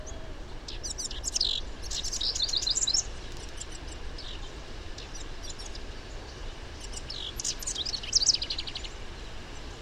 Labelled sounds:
House Wren (Troglodytes aedon)
- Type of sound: song
- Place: Tijuana, Tijuana, Baja California, Mexico
- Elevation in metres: 90
- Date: 2016-10-24 08:00